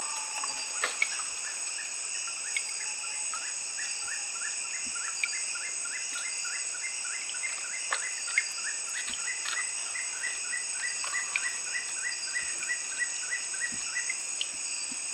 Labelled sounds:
Spotted Puffbird (Bucco tamatia)
- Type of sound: song
- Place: Roura, Crique Saint-Georges, French Guiana
- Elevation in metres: 10
- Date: 2019-02-02 17:00